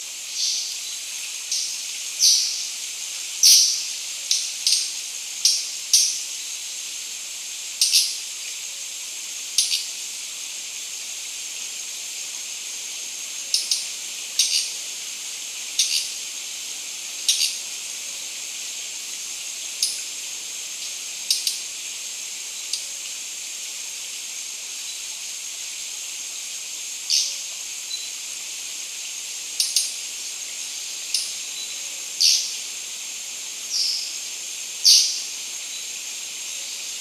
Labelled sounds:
Green-and-rufous Kingfisher (Chloroceryle inda)
- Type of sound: call
- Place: Caño Colorado, Monagas, Venezuela
- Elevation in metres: 0
- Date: 1994-08-25
- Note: ID certainty 100%. (Archiv. tape 10 side B track 39 seq. A)